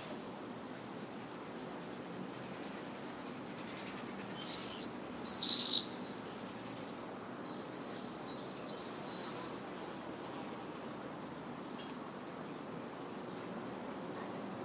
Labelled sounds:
Common Swift (Apus apus)
- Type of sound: call